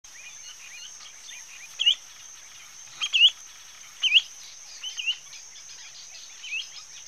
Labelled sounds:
Spotted Redshank (Tringa erythropus)
- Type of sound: flight call
- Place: brazo del este, sevilla, andalucía, Spain
- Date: 2016-03-29